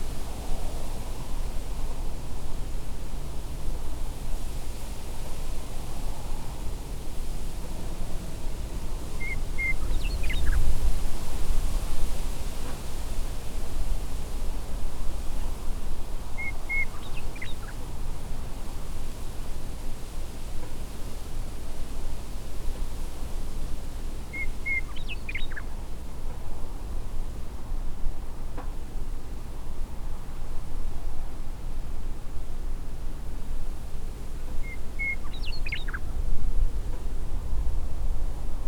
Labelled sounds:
Western Meadowlark (Sturnella neglecta)
- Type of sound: song